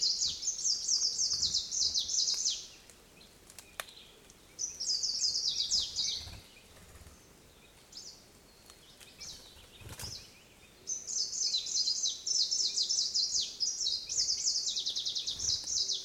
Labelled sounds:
Greenish Warbler (Phylloscopus trochiloides)
- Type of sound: song